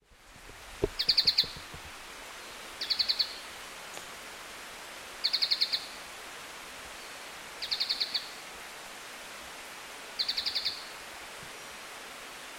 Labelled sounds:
Silvery-fronted Tapaculo (Scytalopus argentifrons)
- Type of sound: call
- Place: Sevegre Lodge, San Gerardo de Dota, Costa Rica
- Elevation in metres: 2200
- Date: 2015-07-28 06:30
- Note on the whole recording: El Canto trail. Response to playback from low in bush where trial meets main track. Seen well